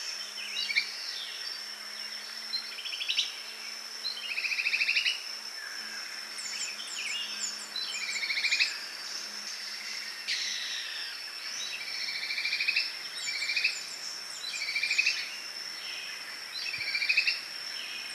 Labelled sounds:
White-throated Spadebill (Platyrinchus mystaceus)
- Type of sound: song